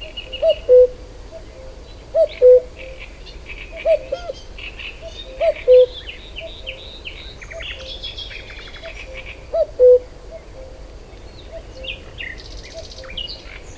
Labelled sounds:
Common Cuckoo (Cuculus canorus)